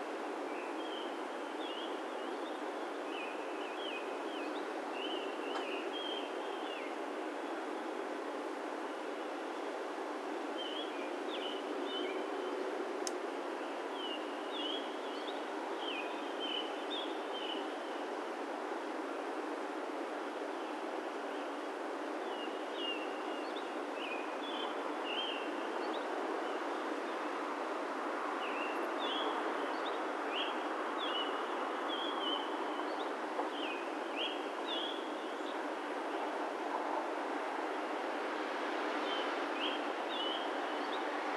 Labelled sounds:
Austral Thrush (Turdus falcklandii)